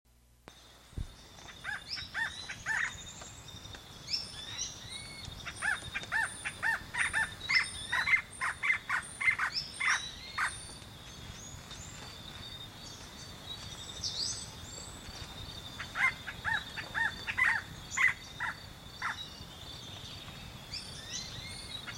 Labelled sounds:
Jet Antbird (Cercomacra nigricans)
- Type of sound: duet
- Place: Santa Cruzita, Guatopo NP, Miranda, Venezuela
- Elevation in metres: 400
- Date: 1986-01-24 06:30